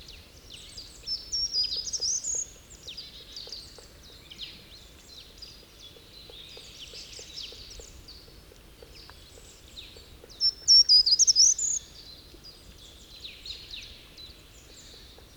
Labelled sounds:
Short-toed Treecreeper (Certhia brachydactyla)
- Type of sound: song